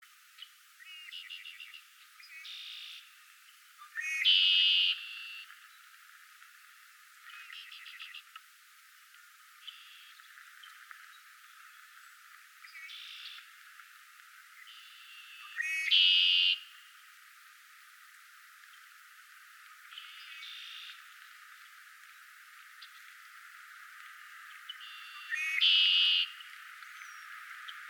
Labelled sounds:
Red-winged Blackbird (Agelaius phoeniceus)
- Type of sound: song
- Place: Huntington, Suffolk County, New York, United States
- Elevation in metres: 10
- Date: 2016-03-08 16:00